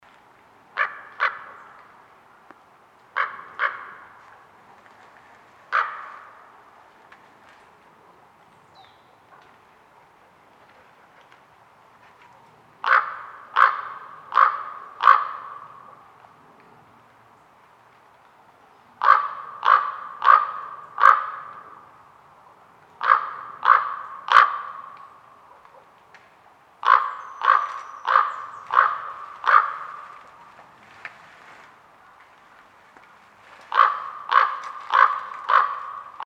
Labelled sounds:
Northern Raven (Corvus corax)
- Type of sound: call, flight call
- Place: Kőszeg, Kőszegi, Vas County, Hungary
- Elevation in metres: 600
- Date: 2016-01-10 12:30